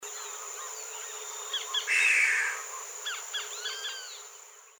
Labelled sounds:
Golden-green Woodpecker (Piculus chrysochloros)
- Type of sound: call
- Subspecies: chrysochloros
- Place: Passo do Lontra, Pantanal de Miranda, MS, Brazil
- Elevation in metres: 90
- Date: 2000-01-15 07:27
- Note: Fazenda Santa Clara. Pastureland with scattered trees in cerrado